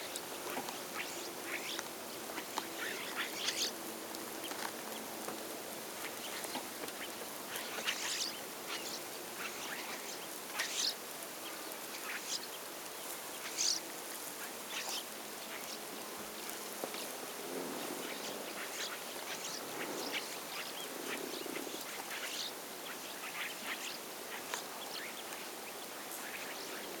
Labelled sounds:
Common Starling (Sturnus vulgaris)
- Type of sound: call, communication
- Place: Tal Chapar, Rajasthan, India
- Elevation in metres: 300
- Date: 2014-01-06 05:00